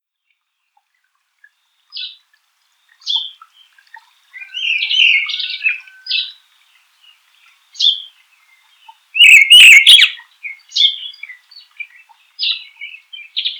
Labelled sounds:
Karoo Thrush (Turdus smithi)
- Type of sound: call
- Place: Klerksdorp, Southern DC, North West, South Africa
- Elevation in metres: 1300
- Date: 2019-10-20 04:30
- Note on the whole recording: Calling in suburban garden. Also possibly a House Sparrow?